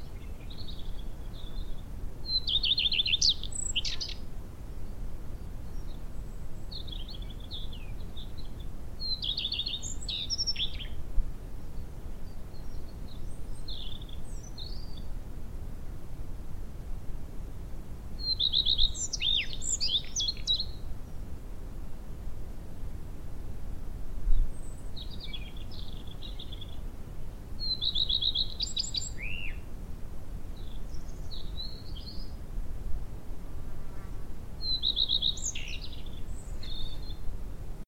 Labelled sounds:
Common Redstart (Phoenicurus phoenicurus)
- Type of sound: song